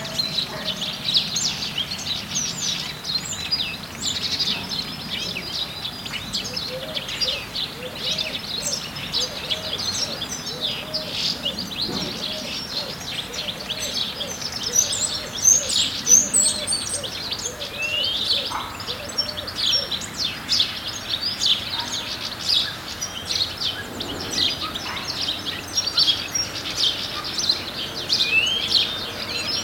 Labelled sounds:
Common Starling (Sturnus vulgaris)
- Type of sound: song